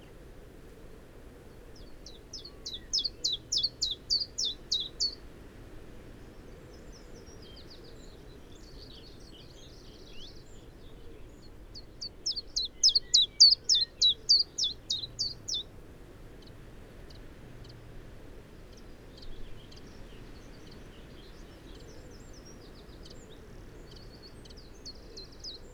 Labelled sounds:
Common Chiffchaff (Phylloscopus collybita)
- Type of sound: call, song
- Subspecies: collybita
- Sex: male
- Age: adult
- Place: Ryedale District (near Helperthorpe), North Yorkshire, England, United Kingdom
- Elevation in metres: 80
- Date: 2022-05-27 06:53
- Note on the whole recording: Chiffchaff song ... call ... not edited ... background noise ... recorded close to nest site ... jogger with dog